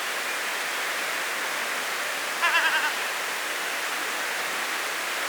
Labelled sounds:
Yellow-legged Gull (Larus michahellis)
- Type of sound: flight call
- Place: Port-Vendres, Pyrénées-Orientales, Occitanie, France
- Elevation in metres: 50
- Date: 2018-05-20 06:30